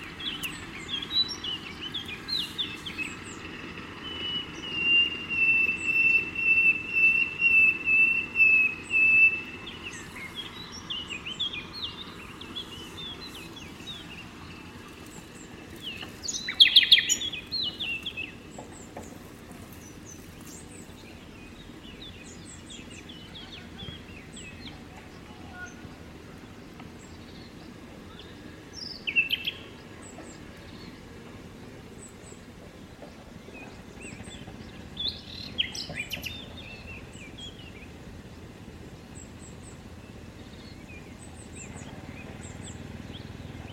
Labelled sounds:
Common Nightingale (Luscinia megarhynchos)
- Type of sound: song